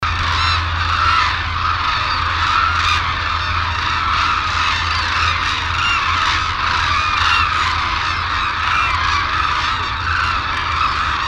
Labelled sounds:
Hooded Crane (Grus monacha)
- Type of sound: call, flight call
- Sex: female, male
- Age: juvenile
- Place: Arasaki, Japan
- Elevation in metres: 0
- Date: 2008-02-19 07:30
- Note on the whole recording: Arasaki Crane Center ... a soundscape of thousands of cranes ... the majority being hooded crane